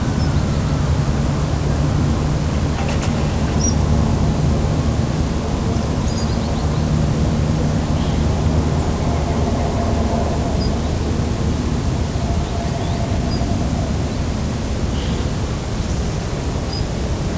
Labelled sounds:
Common Kingfisher (Alcedo atthis)
- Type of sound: call
- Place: Parc de Saint-Cloud (near Saint-Cloud), Hauts-de-Seine, Île-de-France, France
- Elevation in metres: 130
- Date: 2019-08-10 07:00